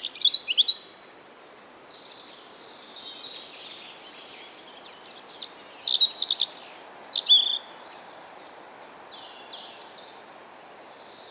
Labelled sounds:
European Robin (Erithacus rubecula)
- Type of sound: song